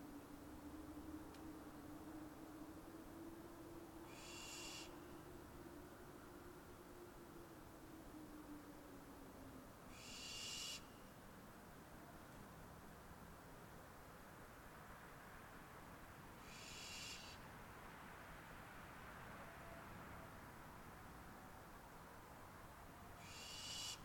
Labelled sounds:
Western Barn Owl (Tyto alba)